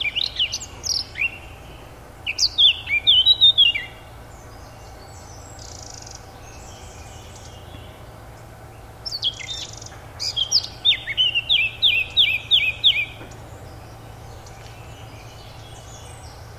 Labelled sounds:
Eurasian Blackcap (Sylvia atricapilla)
- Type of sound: song